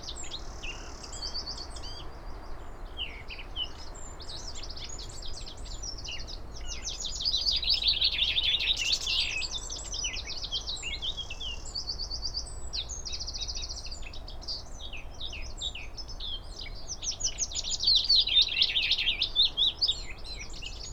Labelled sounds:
Common Chaffinch (Fringilla coelebs)